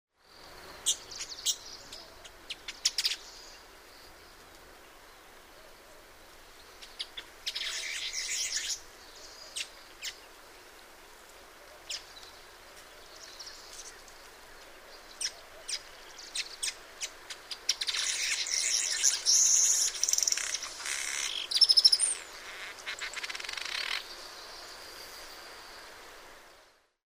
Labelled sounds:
Rüppell's Weaver (Ploceus galbula)
- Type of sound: call, song
- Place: Ayn Hamran, Dhofar Governorate, Oman
- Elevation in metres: 110
- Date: 2023-01-25 07:30